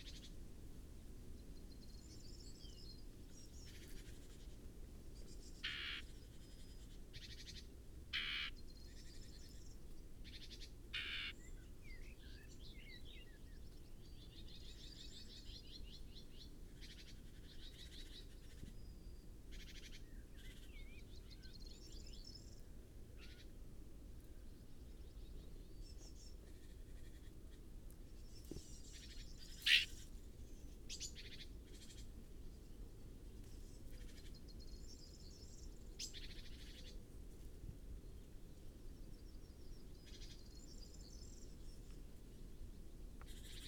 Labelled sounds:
Common Whitethroat (Curruca communis)
- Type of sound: call